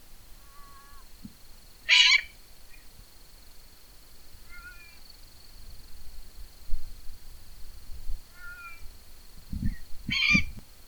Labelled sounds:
Brown Falcon (Falco berigora)
- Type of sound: call
- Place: Taylorville Station, South Australia, Australia
- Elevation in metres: 40
- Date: 2017-05-19 16:30
- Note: Call in flight to another bird (a presumed pair)